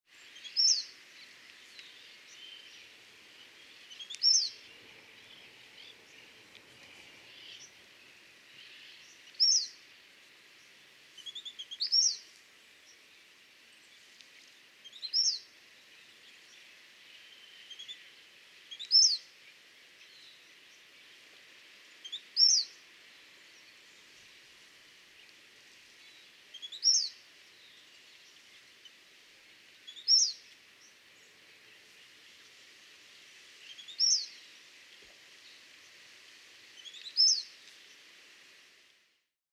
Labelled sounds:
Southern Scrub Flycatcher (Sublegatus modestus)
- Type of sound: call
- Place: San Jose de las Salinas, Córdoba, Argentina
- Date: 2013-10-25 10:00